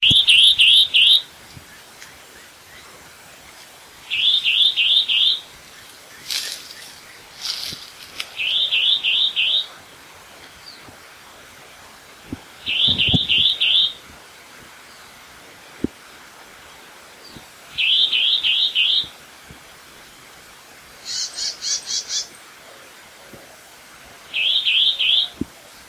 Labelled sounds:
Mangrove Vireo (Vireo pallens)
- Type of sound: call
- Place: Playón Estero Real, Nicaragua
- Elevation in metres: 10
- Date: 2015-05-29 08:00